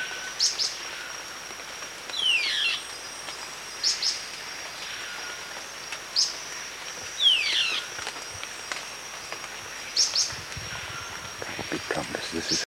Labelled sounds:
Spot-winged Antbird (Myrmelastes leucostigma)
- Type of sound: call